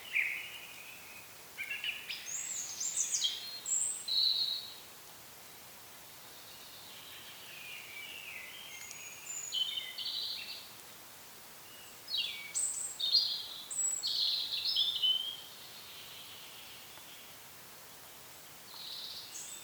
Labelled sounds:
Song Thrush (Turdus philomelos)
- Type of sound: song